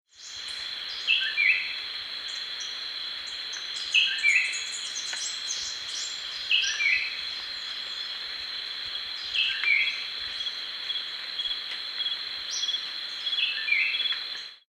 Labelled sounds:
Sooty-headed Wren (Pheugopedius spadix)
- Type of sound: song
- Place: PN Tatamá, Montezuma trail near Pueblo Rico, Risaralda, Colombia
- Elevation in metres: 1600
- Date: 2010-01-01 07:00